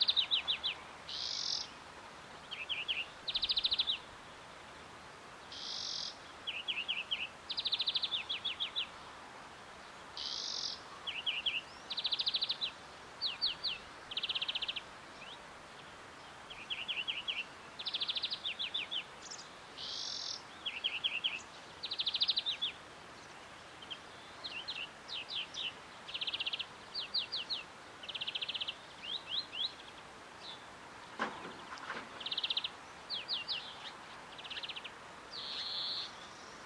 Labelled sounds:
European Greenfinch (Chloris chloris)
- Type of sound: song